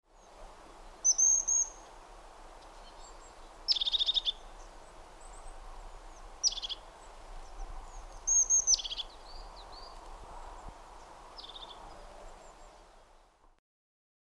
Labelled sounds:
European Crested Tit (Lophophanes cristatus)
- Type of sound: song
- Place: Gmina Lipowiec Kościelny (near Lipowiec Kościelny), mławski, mazowieckie, Poland
- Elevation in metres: 150
- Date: 2017-02-15 09:00